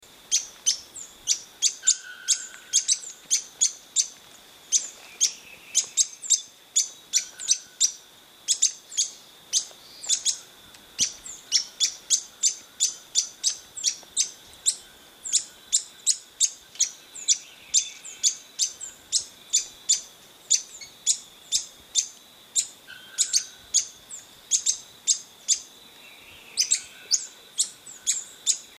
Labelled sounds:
Pallid Spinetail (Cranioleuca pallida)
- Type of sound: song
- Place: Araponga, Minas Gerais, Brazil
- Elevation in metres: 950
- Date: 2013-06-23 08:00